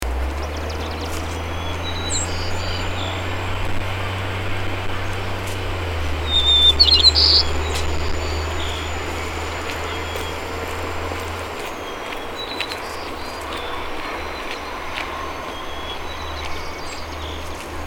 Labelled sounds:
White-crowned Sparrow (Zonotrichia leucophrys)
- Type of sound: song
- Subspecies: gambelii
- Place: North Saskatchewan River east bank, Saskatoon, SK, Canada
- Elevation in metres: 500
- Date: 2013-05-08 13:30